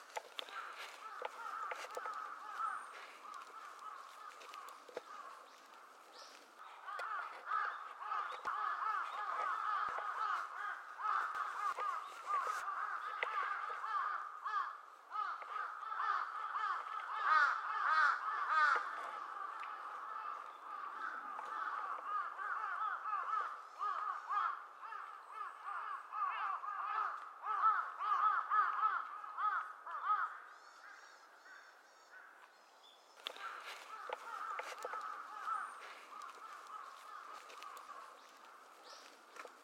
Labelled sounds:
Large-billed Crow (Corvus macrorhynchos)
- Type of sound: call
- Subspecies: japonensis
- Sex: female, male
- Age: adult
- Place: Koto City, Tokyo, Japan
- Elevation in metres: 10
- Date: 2024-02-04 11:00
- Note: Group of about 6 individuals circling overhead